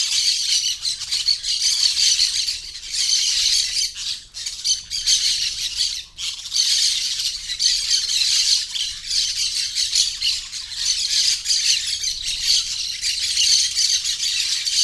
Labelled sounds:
Yellow-chevroned Parakeet (Brotogeris chiriri)
- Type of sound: song